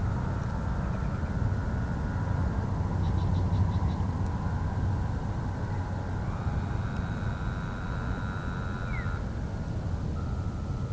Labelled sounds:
Yellow-breasted Chat (Icteria virens)
- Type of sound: song